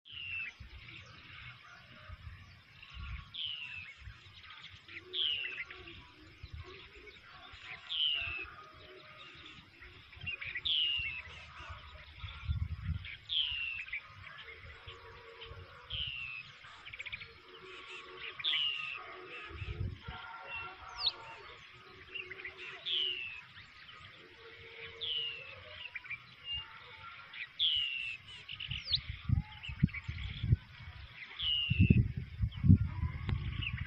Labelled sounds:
Golden-breasted Bunting (Emberiza flaviventris)
- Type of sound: call
- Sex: male
- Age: adult
- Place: Mandegee farm, oloitoktok, Kenya
- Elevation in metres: 1500
- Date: 2020-11-08 9:14